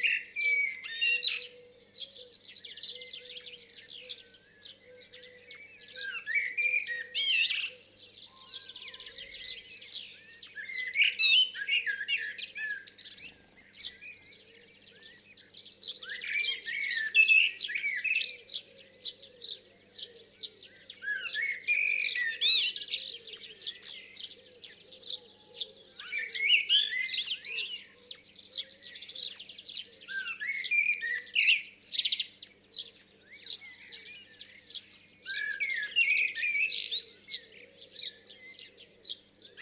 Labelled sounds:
Common Blackbird (Turdus merula)
- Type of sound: song